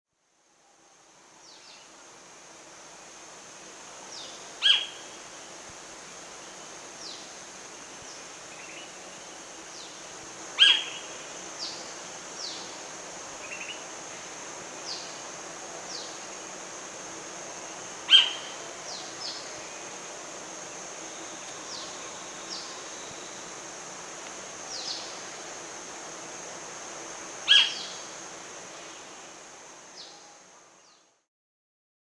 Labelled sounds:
Hooded Pitta (Pitta sordida)
- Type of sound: alarm call
- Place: Danum Valley, Sabah, Borneo, Malaysia
- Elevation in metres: 240